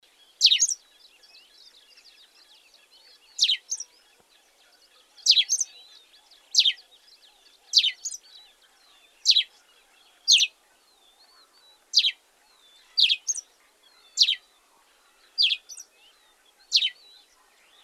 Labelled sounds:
Kenya Sparrow (Passer rufocinctus)
- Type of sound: call
- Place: Namanga Bus Station (near Namanga), Namanga, Kajiado County, Kenya
- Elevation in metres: 1300
- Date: 1999-09-03 11:00